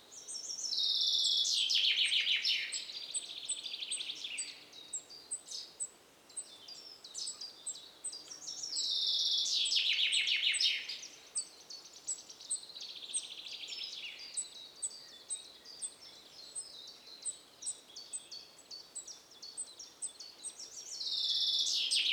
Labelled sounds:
Common Chaffinch (Fringilla coelebs)
- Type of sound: song